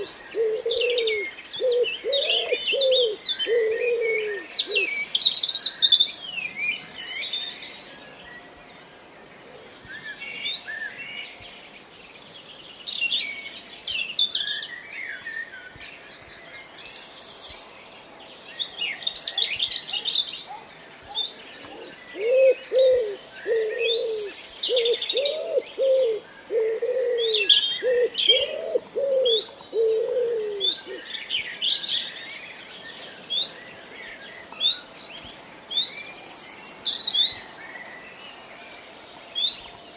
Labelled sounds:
Common Wood Pigeon (Columba palumbus)
- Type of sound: song
- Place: Théville, Manche, Normandie, France
- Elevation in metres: 70
- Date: 2019-05-12 21:00